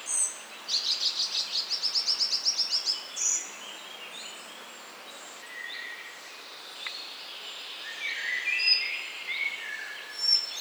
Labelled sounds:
Collared Flycatcher (Ficedula albicollis)
- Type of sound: song